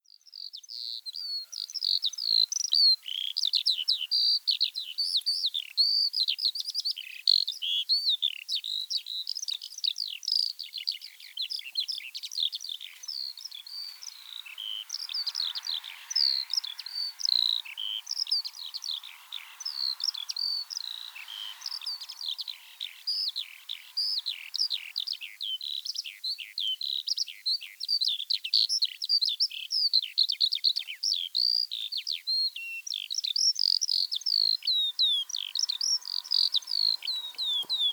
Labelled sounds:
Eurasian Skylark (Alauda arvensis)
- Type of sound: song
- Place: Campo Imperatore, AQ, Italy
- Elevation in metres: 2100
- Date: 2017-06-14 14:30
- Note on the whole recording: Singing from a rock in a pasture